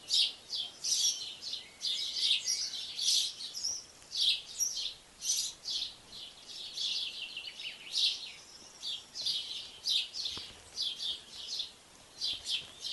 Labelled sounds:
House Sparrow (Passer domesticus)